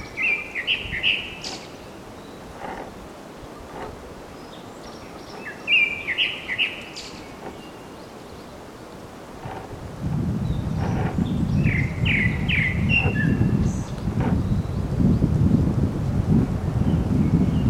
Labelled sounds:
Grey-backed Thrush (Turdus hortulorum)
- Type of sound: song